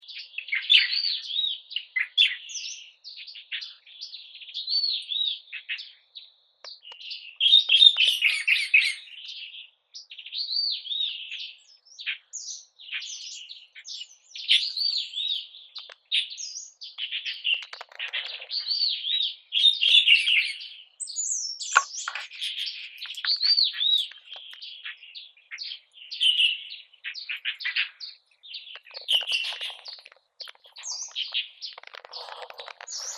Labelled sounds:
Light-vented Bulbul (Pycnonotus sinensis)
- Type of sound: song
- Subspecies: sinensis
- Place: Hangzhou Shi, Zhejiang Sheng, China
- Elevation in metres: 10
- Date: 2013-04-19 09:00